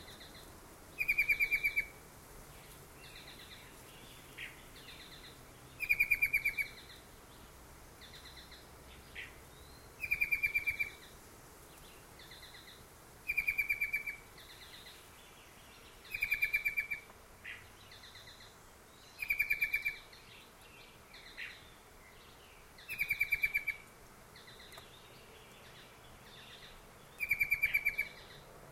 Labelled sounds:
Speckle-breasted Antpitta (Cryptopezus nattereri)
- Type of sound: call
- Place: KM85.3, RS-020 highway, near Sao Francisco do Paula, Rio Grande do Sul, Brazil
- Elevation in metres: 900
- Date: 2012-01-17 11:04
- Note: After playback. Distance to mic. 3m. Seen briefly on/very near ground